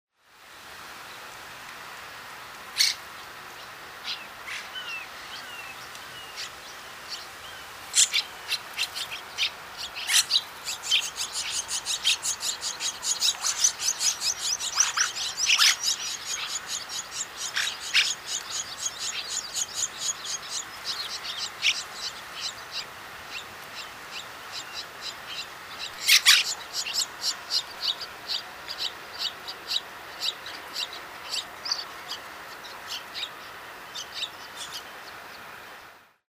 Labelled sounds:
American Cliff Swallow (Petrochelidon pyrrhonota)
- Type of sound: begging call, flight call
- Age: juvenile
- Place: Otay Lakes, San Diego Co., California, United States
- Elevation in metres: 140
- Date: 2015-05-03 10:43
- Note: adults flying from nest holes (and calling in flight) with presumed begging babies hidden inside (young not seen calling in this recording), young were present a dozen nest holes under restroom eaves